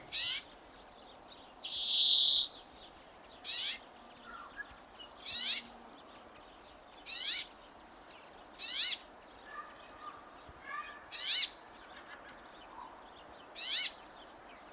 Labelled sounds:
Brambling (Fringilla montifringilla)
- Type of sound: call, song
- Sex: male
- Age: adult
- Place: Rodersdorf, Dorneck, Solothurn, Switzerland
- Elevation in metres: 420
- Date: 2024-01-13 15:35